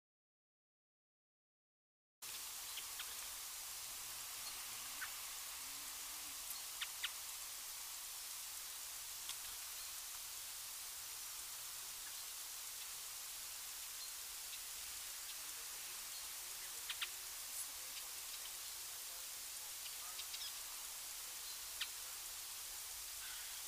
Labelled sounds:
Brambling (Fringilla montifringilla)
- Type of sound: call